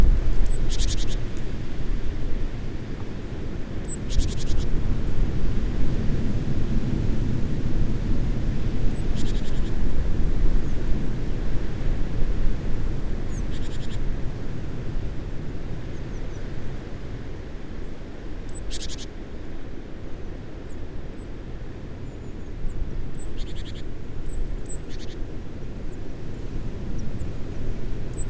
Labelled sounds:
Great Tit (Parus major)
- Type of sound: call
- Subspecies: newtoni
- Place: Ryedale District, North Yorkshire, England, United Kingdom
- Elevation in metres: 100
- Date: 2018-12-29 09:00